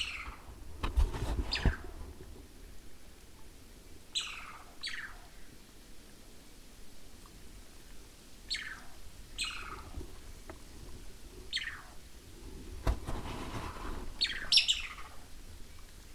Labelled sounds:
Rwenzori Turaco (Gallirex johnstoni)
- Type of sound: call